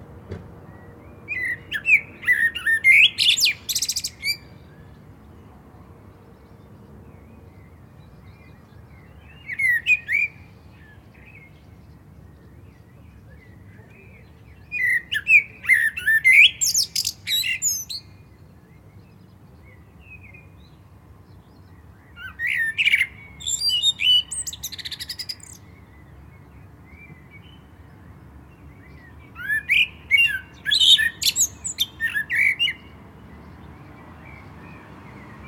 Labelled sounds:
Common Blackbird (Turdus merula)
- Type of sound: song